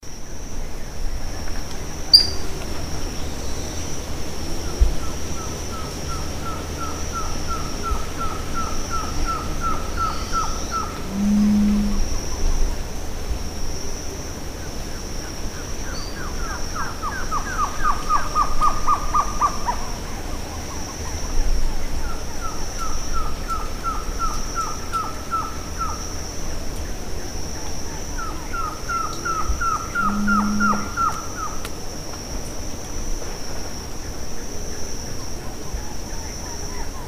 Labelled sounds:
Amazonian Umbrellabird (Cephalopterus ornatus)
- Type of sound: song
- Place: 16 km W of Guayaramirim, Beni, Bolivia
- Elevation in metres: 16
- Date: 2005-09-30